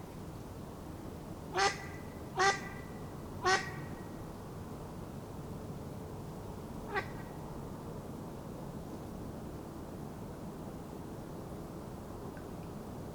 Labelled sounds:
Mallard (Anas platyrhynchos)
- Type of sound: call